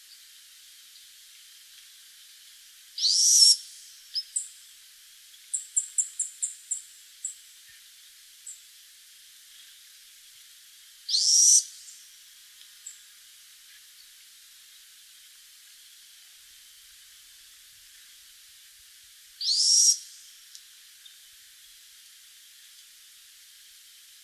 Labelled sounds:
White-banded Tyrannulet (Mecocerculus stictopterus)
- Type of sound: call